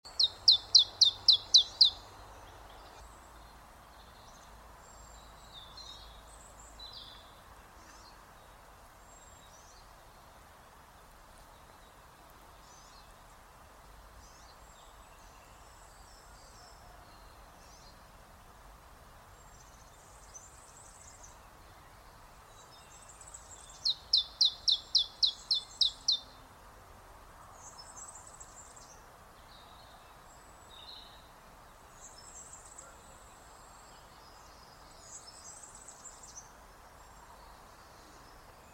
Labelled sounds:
Iberian Chiffchaff (Phylloscopus ibericus)
- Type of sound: song
- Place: Estuário do Âncora, Caminha, Viana do Castelo, Portugal
- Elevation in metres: 0
- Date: 2022-03-26 12:56